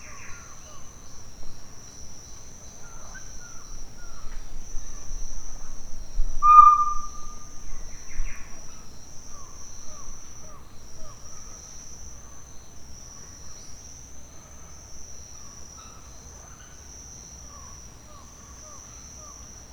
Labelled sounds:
Grey Tinamou (Tinamus tao)
- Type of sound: song